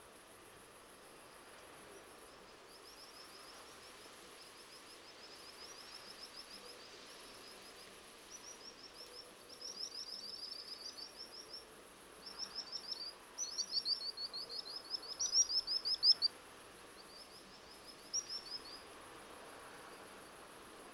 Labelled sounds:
Common Sandpiper (Actitis hypoleucos)
- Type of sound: nocturnal flight call
- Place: Helgoland, Germany
- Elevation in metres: 10
- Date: 2021-09-04 22:30